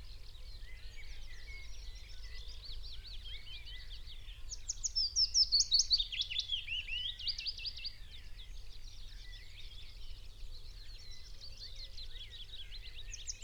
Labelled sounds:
Willow Warbler (Phylloscopus trochilus)
- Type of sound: song